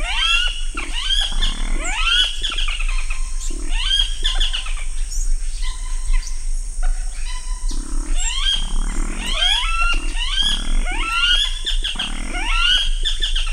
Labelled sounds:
Blackish Rail (Pardirallus nigricans)
- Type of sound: duet